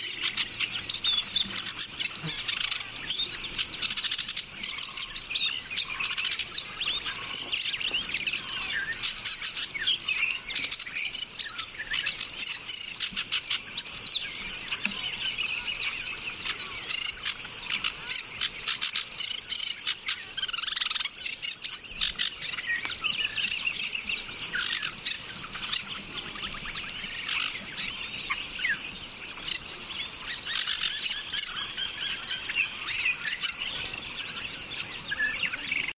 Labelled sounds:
Sedge Warbler (Acrocephalus schoenobaenus)
- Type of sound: song